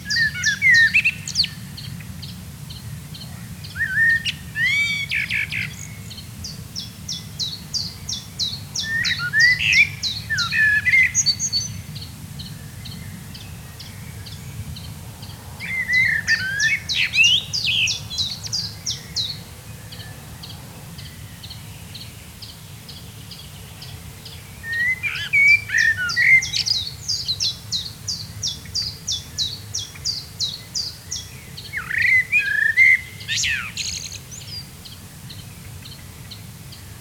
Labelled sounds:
Common Blackbird (Turdus merula)
- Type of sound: song